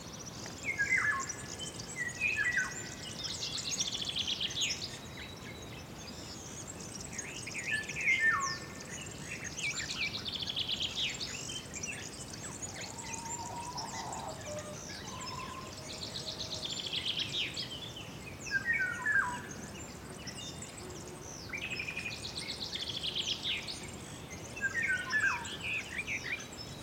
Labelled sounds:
Eurasian Golden Oriole (Oriolus oriolus)
- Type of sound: song